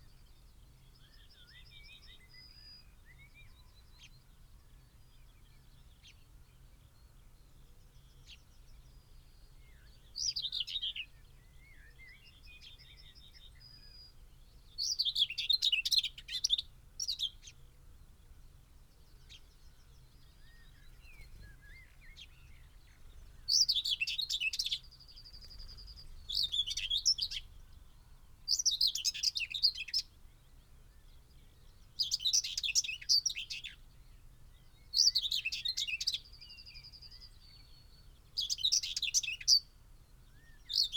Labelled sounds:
Common Whitethroat (Curruca communis)
- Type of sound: song